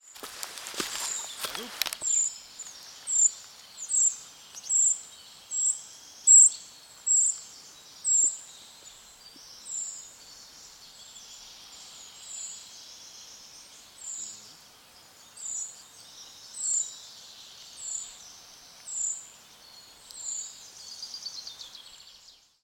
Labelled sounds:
Eurasian Treecreeper (Certhia familiaris)
- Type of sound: call
- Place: Hirkan National Park, Azerbaijan
- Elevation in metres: 280
- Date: 2022-03-01 10:00